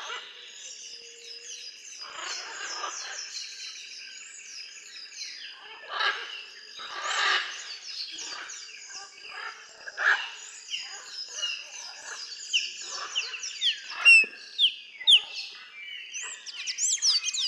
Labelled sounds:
Blue-and-yellow Macaw (Ara ararauna)
- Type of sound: call